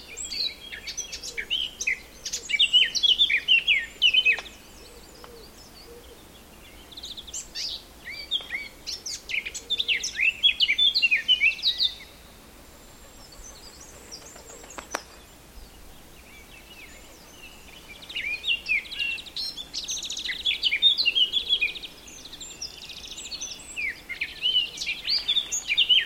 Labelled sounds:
Eurasian Blackcap (Sylvia atricapilla)
- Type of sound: song